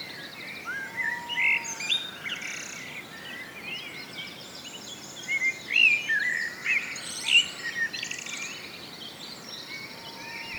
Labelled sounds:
Common Blackbird (Turdus merula)
- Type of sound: song